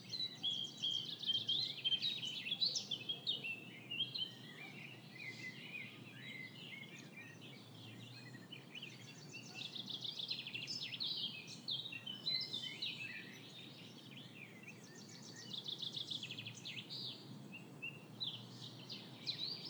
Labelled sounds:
Eurasian Blackcap (Sylvia atricapilla)